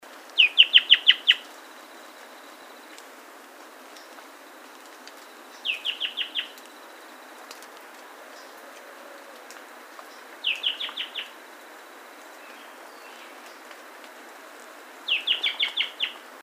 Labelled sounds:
Rufous-breasted Antpitta (Grallaricula leymebambae)
- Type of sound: call
- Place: Paty Trail, Huanuco, Peru
- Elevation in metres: 2200
- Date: 2009-12-09 09:40